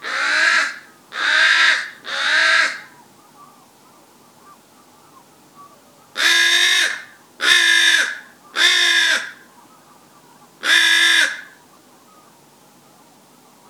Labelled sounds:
Carrion Crow (Corvus corone)
- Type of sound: call